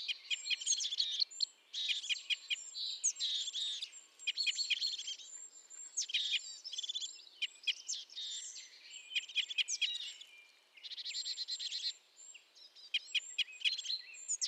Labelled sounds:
Red Crossbill (Loxia curvirostra)